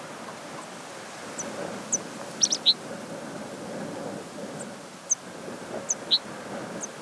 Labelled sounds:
Botteri's Sparrow (Peucaea botterii)
- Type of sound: song
- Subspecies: arizonae
- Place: Buenos Aires National Wildlife Refuge, Pima County, Arizona, United States
- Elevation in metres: 1100
- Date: 2015-05-27 10:00
- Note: Open mesquite savanna singing from top of a small mesquite. Clipped from XC254731. Same individual as XC254736. Background Meadowlark same also same as XC254732. High pass filter and amplified